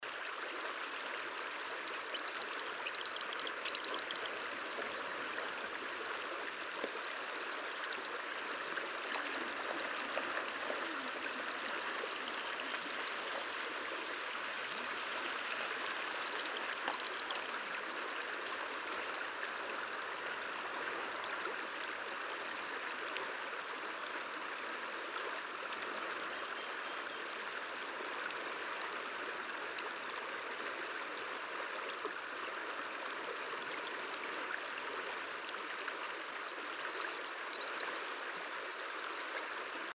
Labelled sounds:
Common Sandpiper (Actitis hypoleucos)
- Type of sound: song
- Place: Ider Gol, Mongolia
- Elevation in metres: 2230
- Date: 2013-05-25 06:08